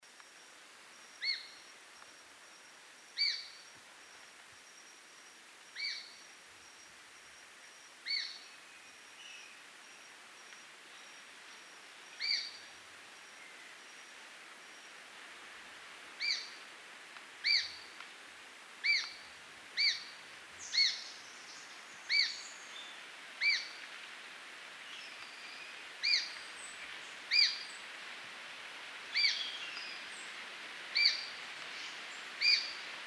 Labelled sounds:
Silvery-flanked Antwren (Myrmotherula luctuosa)
- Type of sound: call
- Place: Estação Ecológica de Murici, Murici, Alagoas, Brazil
- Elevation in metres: 510
- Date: 2003-09-23 13:20